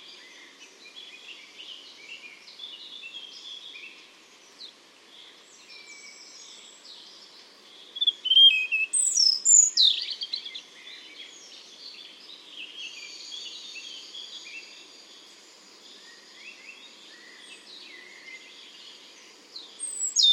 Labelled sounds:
European Robin (Erithacus rubecula)
- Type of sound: song